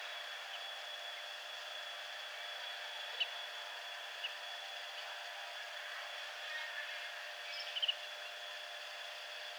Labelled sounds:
Collared Pratincole (Glareola pratincola)
- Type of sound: flight call, nocturnal flight call
- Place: Aljarafe (near Sanlúcar la Mayor), Sevilla, Andalucía, Spain
- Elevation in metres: 140
- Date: 2023-06-08 00:50
- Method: in the hand